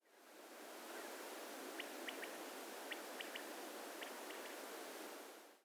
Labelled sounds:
Common Quail (Coturnix coturnix)
- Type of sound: flight call, nocturnal flight call
- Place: Tychy Hetmańska (near Tychy), Tychy, śląskie, Poland
- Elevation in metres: 260
- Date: 2020-05-11 01:35